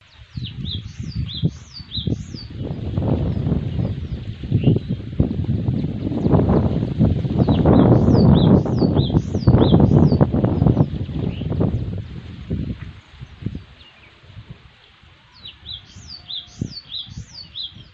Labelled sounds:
Golden-breasted Bunting (Emberiza flaviventris)
- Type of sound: song
- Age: adult
- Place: Mandegee farm, oloitoktok, Kenya
- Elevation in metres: 1500
- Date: 2021-01-24 10:37